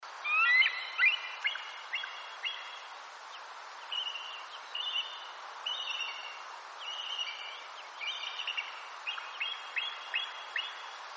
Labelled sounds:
Bald Eagle (Haliaeetus leucocephalus)
- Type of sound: call
- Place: Narvak Lake north, Gates of the Arctic National Preserve, AK, United States
- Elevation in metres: 180
- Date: 2014-06-23 14:30